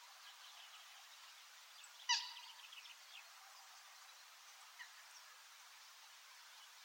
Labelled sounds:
Common Moorhen (Gallinula chloropus)
- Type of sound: call
- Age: adult
- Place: Višnjevac, Općina Osijek, Osječko-baranjska županija, Croatia
- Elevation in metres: 90
- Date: 2021-03-26 11:30
- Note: from XC632128